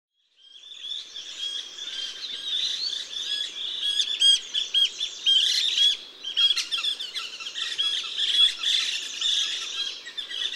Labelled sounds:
White-throated Laughingthrush (Pterorhinus albogularis)
- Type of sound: call
- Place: Sattal, Nainital, Uttarakhand, India
- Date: 2019-04-15 06:30